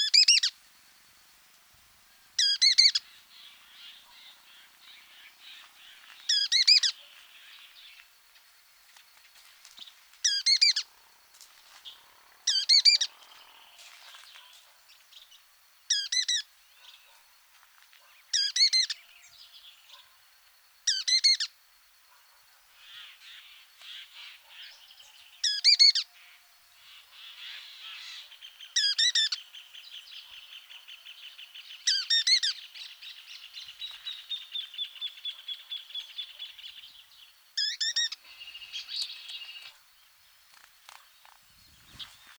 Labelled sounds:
Mouse-colored Tyrannulet (Phaeomyias murina)
- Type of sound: song